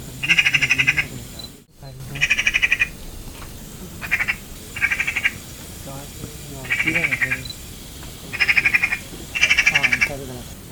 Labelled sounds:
Eurasian Magpie (Pica pica)
- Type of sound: birds
- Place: Tehran, Shemiranat, Tehran Province, Iran
- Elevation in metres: 1940
- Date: 2016-12-22 10:11
- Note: Eurasian Magpie in Persian: Zaghi